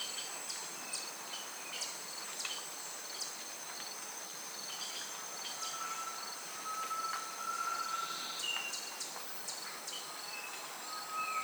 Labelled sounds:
Thicket Antpitta (Hylopezus dives)
- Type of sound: song